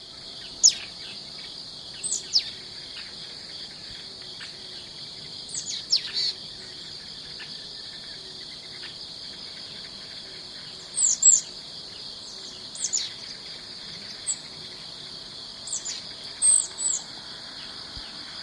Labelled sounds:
Marsh Tit (Poecile palustris)
- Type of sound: call
- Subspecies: hellmayri
- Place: Seosan-si, Chungcheongnam-do, South Korea
- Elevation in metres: 120
- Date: 2014-09-08 07:30